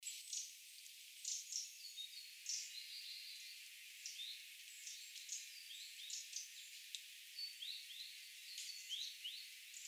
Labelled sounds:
Eurasian Wren (Troglodytes troglodytes)
- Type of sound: call
- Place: Augsburg, Haunstetten-Ost, Siebentischwald, Germany
- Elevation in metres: 500
- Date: 2015-10-17 10:30